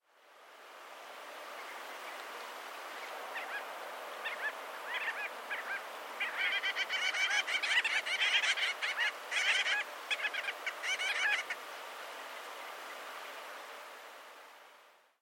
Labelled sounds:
Gull-billed Tern (Gelochelidon nilotica)
- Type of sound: call
- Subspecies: affinis
- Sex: female, male
- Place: Nanpu sea wall, Tangshan, Hebei, China
- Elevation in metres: 0
- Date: 2013-04-22 10:00
- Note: Calls from courting pair on mudflat